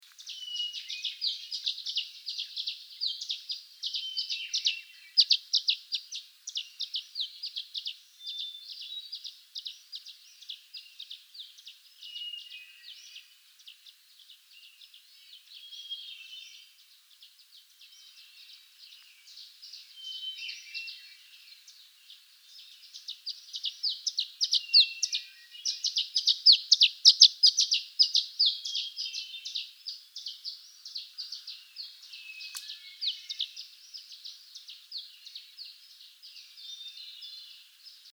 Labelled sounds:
Violet-green Swallow (Tachycineta thalassina)
- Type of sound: flight dawn song
- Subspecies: thalassina
- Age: adult
- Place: Blue Lookout Road, White Mountains, Greenlee County, Arizona, United States
- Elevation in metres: 2800
- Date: 2020-05-28 04:29
- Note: not seen; flight song at dawn; interval altered at 0:19